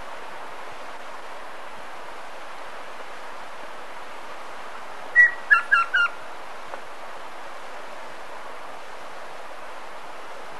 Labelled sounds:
Bay Antpitta (Grallaria capitalis)
- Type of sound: song